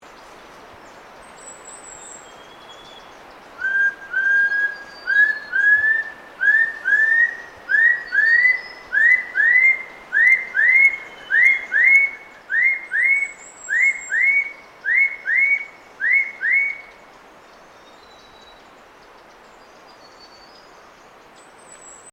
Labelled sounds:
Rufous-throated Partridge (Arborophila rufogularis)
- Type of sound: song
- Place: Bompu, Arunachal Pradesh, India
- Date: 2009-02-16
- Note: Singing from inside forest